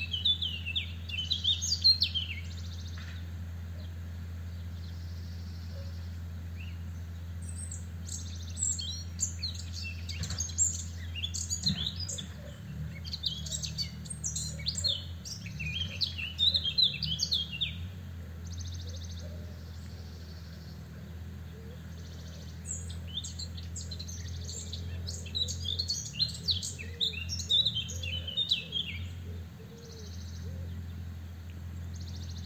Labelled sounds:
Garden Warbler (Sylvia borin)
- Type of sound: song